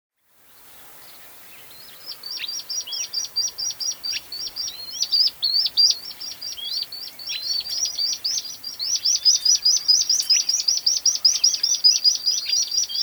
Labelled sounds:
Pied-billed Grebe (Podilymbus podiceps)
- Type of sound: begging call
- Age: juvenile
- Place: Otay Lakes, San Diego Co., California, United States
- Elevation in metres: 140
- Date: 2021-07-18 08:45